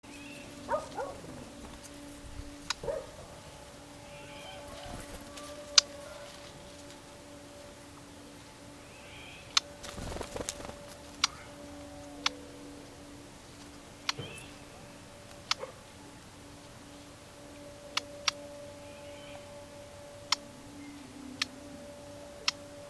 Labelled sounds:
Paddyfield Warbler (Acrocephalus agricola)
- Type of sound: begging call, call
- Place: Novoe Arlanovo, Yalchiksky District, Chuvashia Republic, Russian Federation
- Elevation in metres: 120
- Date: 2023-07-23 05:00